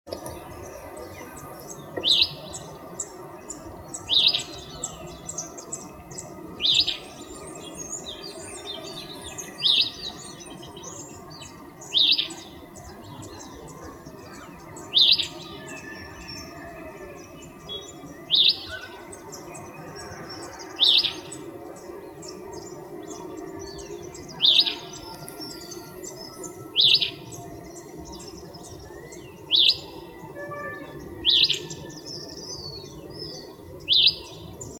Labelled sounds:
Mountain Elaenia (Elaenia frantzii)
- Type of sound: song
- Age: adult
- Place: Cajicá, Cajicá, Cundinamarca, Colombia
- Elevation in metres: 2600
- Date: 2020-02-07 07:30
- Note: se observa un individuo solitario vocalizando desde lo alto de una acacia en el borde de un matorral nativo